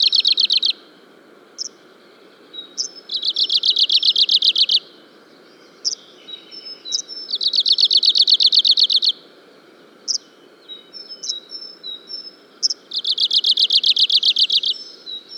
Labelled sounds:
Arctic Warbler (Phylloscopus borealis)
- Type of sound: song